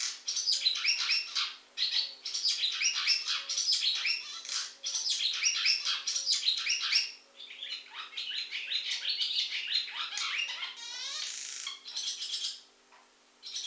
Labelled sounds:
Barn Swallow (Hirundo rustica)